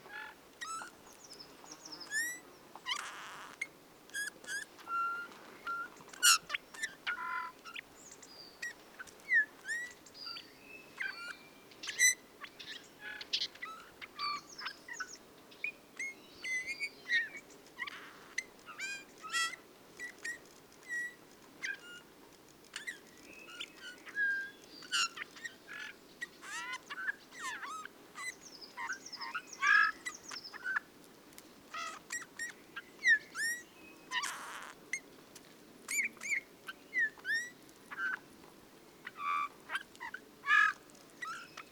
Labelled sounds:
Eurasian Bullfinch (Pyrrhula pyrrhula)
- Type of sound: song